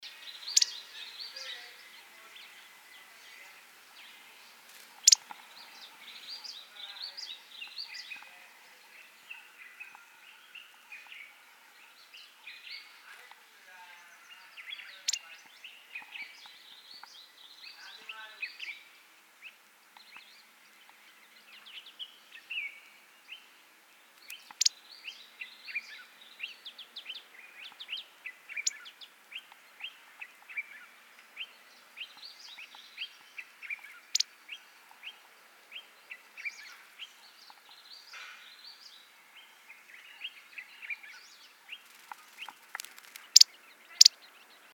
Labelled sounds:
Red-faced Crombec (Sylvietta whytii)
- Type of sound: call
- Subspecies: jacksoni
- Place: Lake Naivasha lakeside, Nakuru County, Kenya
- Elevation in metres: 1900
- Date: 2018-11-29 06:36